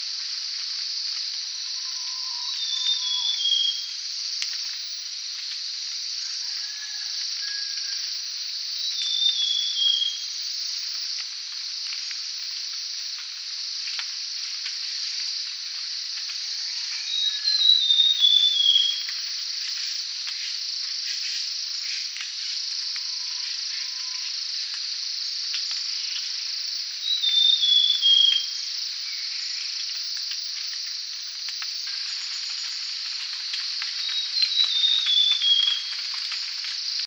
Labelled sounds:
Little Slaty Flycatcher (Ficedula basilanica)
- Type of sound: song